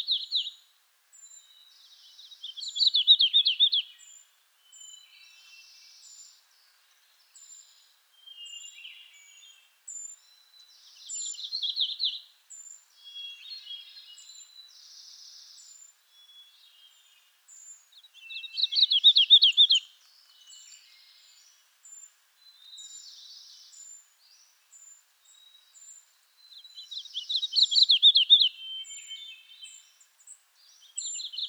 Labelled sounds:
Painted Whitestart (Myioborus pictus)
- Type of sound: duet